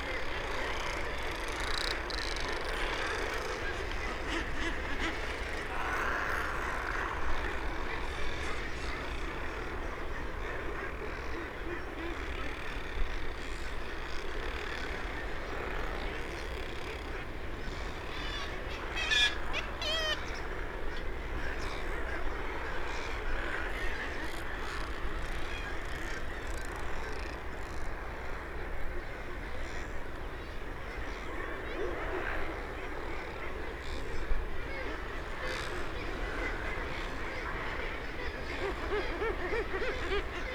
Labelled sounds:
Razorbill (Alca torda)
- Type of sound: call